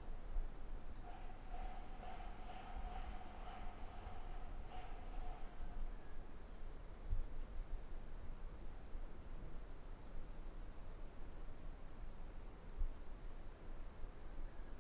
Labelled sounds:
Grey-browed Brushfinch (Arremon assimilis)
- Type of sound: call